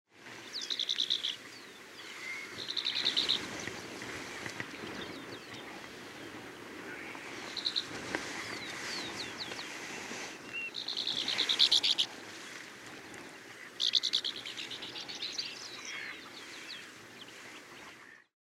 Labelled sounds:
Short-billed Miner (Geositta antarctica)